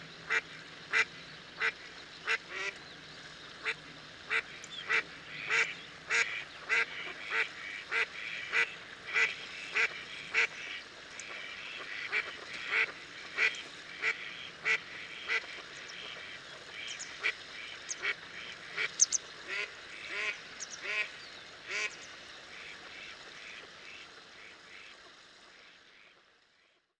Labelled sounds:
Mallard (Anas platyrhynchos)
- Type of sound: call